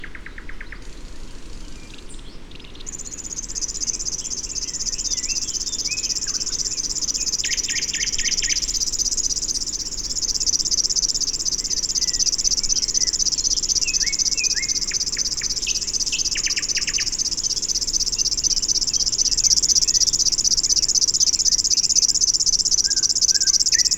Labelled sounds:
River Warbler (Locustella fluviatilis)
- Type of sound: song
- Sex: male
- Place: Gmina Białowieża (near Białowieża), Hajnówka County, Podlaskie Voivodeship, Poland
- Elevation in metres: 150
- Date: 2014-05-16 05:27
- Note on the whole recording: River warbler soundscape ... not filtered ... parabolic ... windy